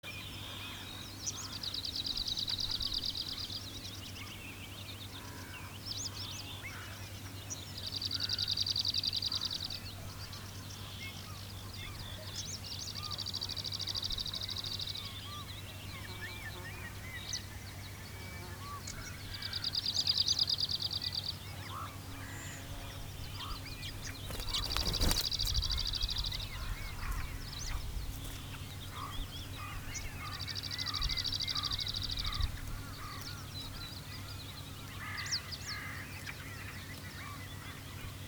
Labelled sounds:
Arctic Warbler (Phylloscopus borealis)
- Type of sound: call, song
- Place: Zapolyarnyy rayon, Nenetskiy, Russian Federation
- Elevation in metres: 0
- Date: 2017-06-22 22:30